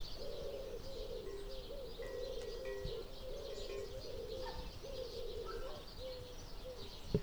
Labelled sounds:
Common Wood Pigeon (Columba palumbus)
- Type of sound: song
- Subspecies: azorica
- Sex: male
- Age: adult
- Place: Quinta da Vinagreira, Angra do Heroísmo, Açores, Portugal
- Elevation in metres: 130
- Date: 2023-05-07 10:48